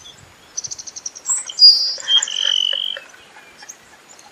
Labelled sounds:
Grassland Sparrow (Ammodramus humeralis)
- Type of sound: song
- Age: adult
- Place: Bagé, State of Rio Grande do Sul, Brazil
- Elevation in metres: 240
- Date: 2021-11-07 9:50